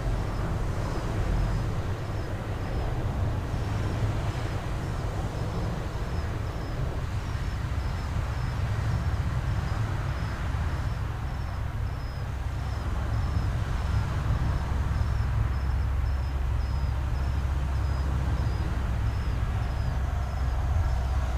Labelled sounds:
White-rumped Swift (Apus caffer)
- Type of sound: begging call